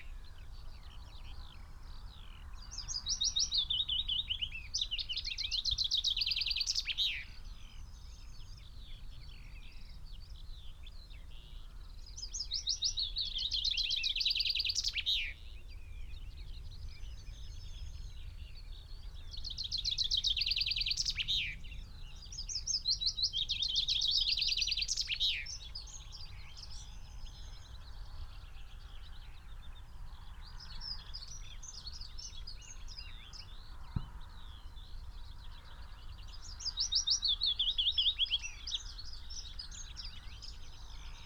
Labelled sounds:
Willow Warbler (Phylloscopus trochilus)
- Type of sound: song